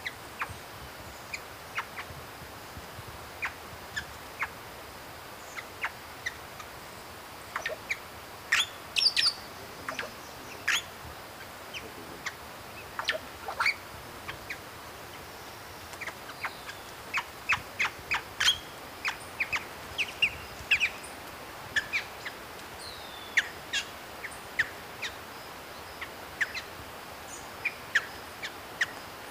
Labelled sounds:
Red-bellied Grackle (Hypopyrrhus pyrohypogaster)
- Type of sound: contact call of a group of 6 ind